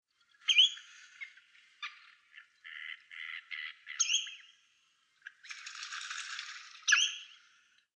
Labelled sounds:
Spotted Redshank (Tringa erythropus)
- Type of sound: call
- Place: Uitkerkse polders, West-Vlaanderen, Belgium
- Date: 2007-04-30 06:10